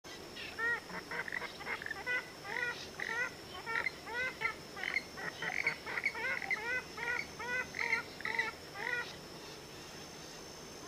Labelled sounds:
Western Swamphen (Porphyrio porphyrio)
- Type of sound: call
- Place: brazo del este, sevilla, andalucía, Spain
- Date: 2016-08-13